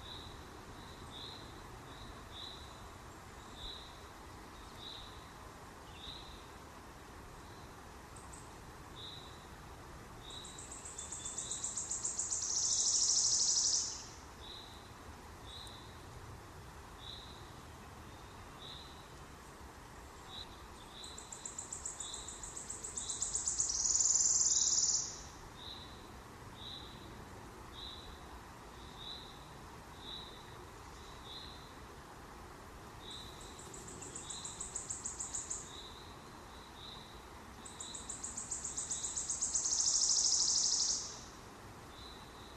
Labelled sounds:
Wood Warbler (Phylloscopus sibilatrix)